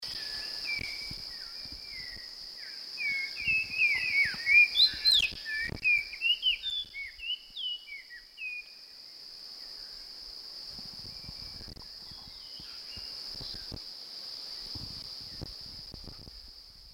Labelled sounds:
Yellow-backed Oriole (Icterus chrysater)
- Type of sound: song
- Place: RN Miraflor, Esteli, Nicaragua
- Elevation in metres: 1200
- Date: 2014-07-15 06:00